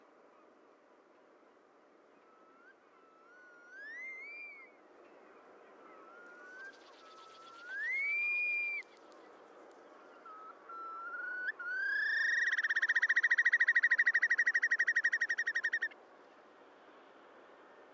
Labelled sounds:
Eurasian Whimbrel (Numenius phaeopus)
- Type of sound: flight call
- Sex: male
- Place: Gamvik, Finnmark, Norway
- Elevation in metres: 40
- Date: 2012-06-27 08:30